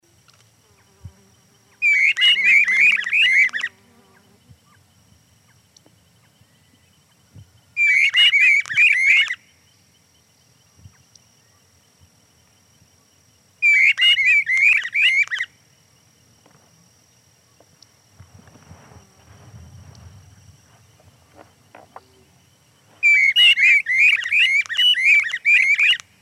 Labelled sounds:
Streamer-tailed Tyrant (Gubernetes yetapa)
- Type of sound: song
- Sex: female, male
- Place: Córrego Bebedouro, Patrocínio, Minas Gerais state, Brazil
- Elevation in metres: 1000
- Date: 2007-11-30 09:30